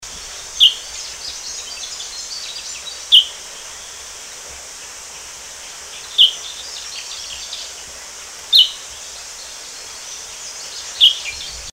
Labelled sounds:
Malagasy Green Sunbird (Cinnyris notatus)
- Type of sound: call
- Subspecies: notatus
- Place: Mantadia National Park, Moramanga, Toamasina, Madagascar
- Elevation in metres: 950
- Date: 2013-12-17 11:30